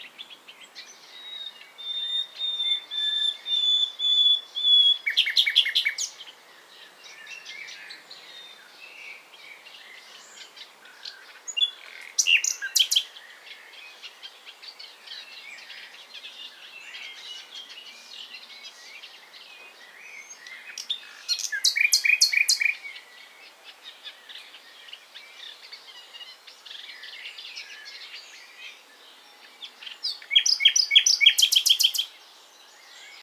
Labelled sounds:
Common Nightingale (Luscinia megarhynchos)
- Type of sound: song